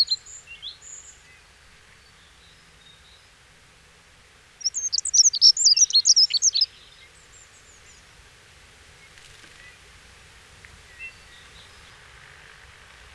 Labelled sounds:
Dunnock (Prunella modularis)